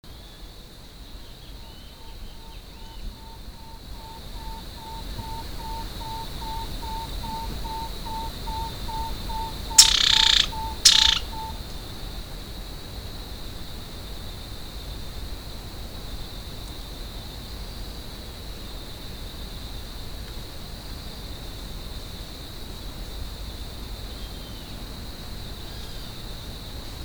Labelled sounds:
Spotted Bamboowren (Psilorhamphus guttatus)
- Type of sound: song
- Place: Figueira, Paraná, Brazil
- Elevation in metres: 550
- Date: 2009-05-06 9:00